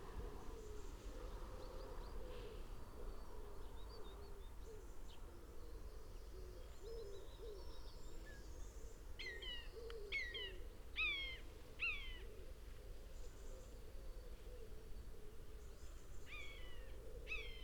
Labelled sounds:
Common Buzzard (Buteo buteo)